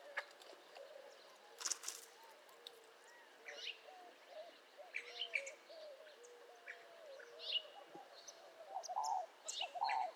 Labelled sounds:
Inca Dove (Columbina inca)